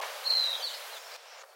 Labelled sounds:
Spot-breasted Heleia (Heleia muelleri)
- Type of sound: call
- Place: 5 km or so from the Indonesian border on the S coast inland on the road to (Swai), East Timor
- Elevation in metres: 70
- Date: 2005-05-04
- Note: Previously published on AVoCet as AV4214. Certainty: seen. ID determined by: 100%. GPS: Google Earth. Habitat: semievergreen forest on limestone karst. narration sounds fast